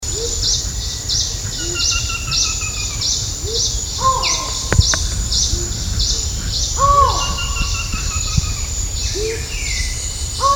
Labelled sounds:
Collared Forest Falcon (Micrastur semitorquatus)
- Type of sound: dawn song
- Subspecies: naso
- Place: Manabí: Reserva Lalo Loor, stream, Ecuador
- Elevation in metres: 75
- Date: 2023-10-23 05:59